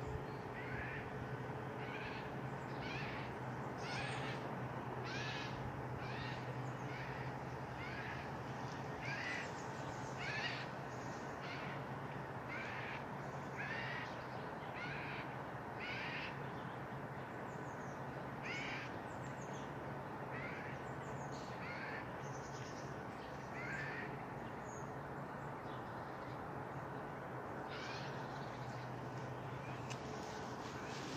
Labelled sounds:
Eurasian Jay (Garrulus glandarius)